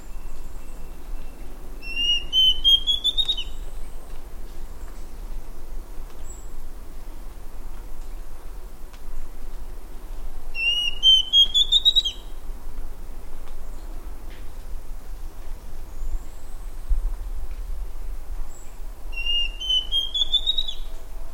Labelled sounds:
Northern Chestnut-tailed Antbird (Sciaphylax castanea)
- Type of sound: song